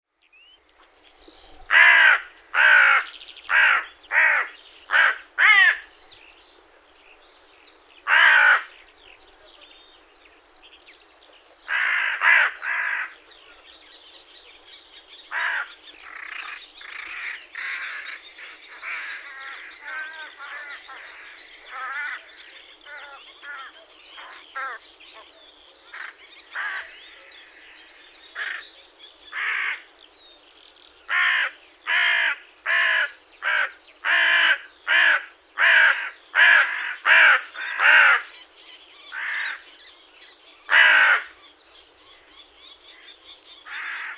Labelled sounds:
Hooded Crow (Corvus cornix)
- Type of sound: alarm call, flight call
- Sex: female, male
- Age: juvenile
- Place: Gmina Lipowiec Kościelny (near Turza Wielka), Mława County, Masovian Voivodeship, Poland
- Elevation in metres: 120
- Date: 2014-06-02 11:30
- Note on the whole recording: Family Corvus cornix near the nest. In the background sounds of a skirmish with a Common Kestrels. In 0:15 - calls of juvenile Hooded Crow gripped by a Kestrel. Habitat: group of poplar among the meadows